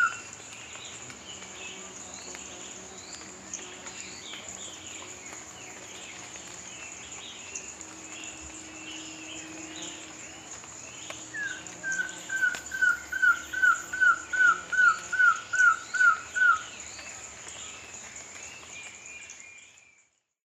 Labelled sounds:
Black-throated Trogon (Trogon rufus)
- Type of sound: song